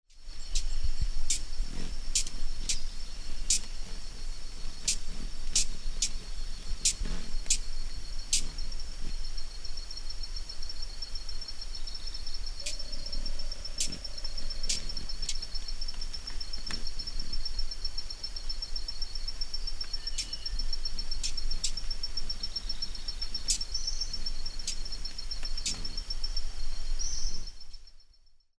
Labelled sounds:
Blue-fronted Lancebill (Doryfera johannae)
- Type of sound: call
- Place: Wildsumaco, 5km NW Guagua Sumaco, Napo, Ecuador
- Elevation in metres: 1520
- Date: 2012-06-13 15:20
- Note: Calls given while foraging on roadside flowers